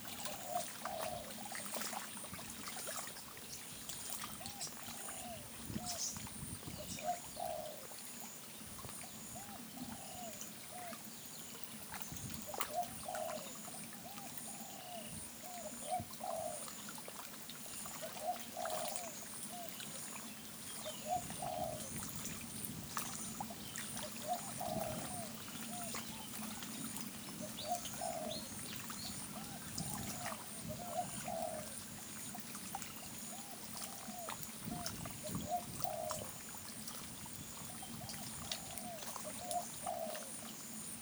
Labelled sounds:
Spotted Dove (Spilopelia chinensis)
- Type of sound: song